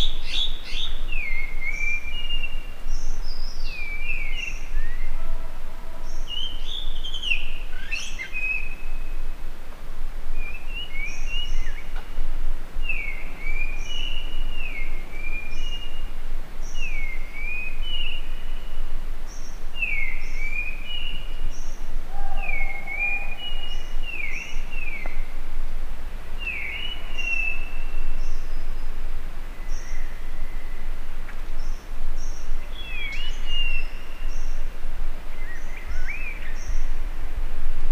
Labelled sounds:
Long-billed Thrush (Zoothera monticola)
- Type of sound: song